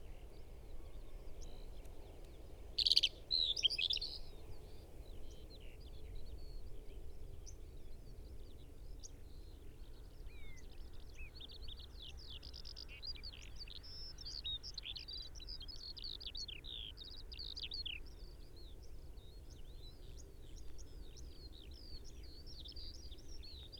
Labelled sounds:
Eurasian Skylark (Alauda arvensis)
- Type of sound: call, song
- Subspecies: arvensis
- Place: Ryedale District (near West Lutton), North Yorkshire, England, United Kingdom
- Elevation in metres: 120
- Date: 2019-07-02 07:18